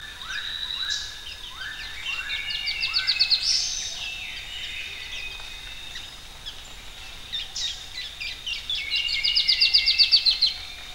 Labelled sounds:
Dot-winged Antwren (Microrhopias quixensis)
- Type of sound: song
- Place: Bonampak, Chiapas, Mexico
- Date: 2003-04-10 10:15
- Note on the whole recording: ID certainty 100%. (Archiv. tape 165 side A track 5 seq. A)